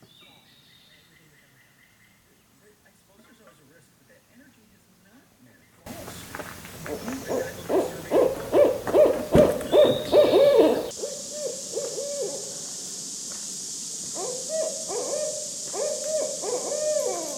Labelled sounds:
Barred Owl (Strix varia)
- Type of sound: call